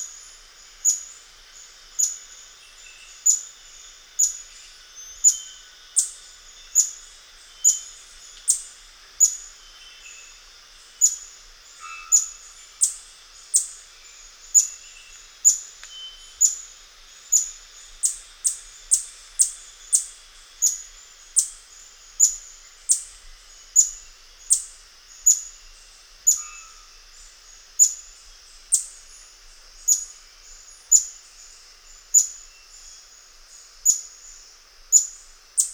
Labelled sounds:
Violet Sabrewing (Campylopterus hemileucurus)
- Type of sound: song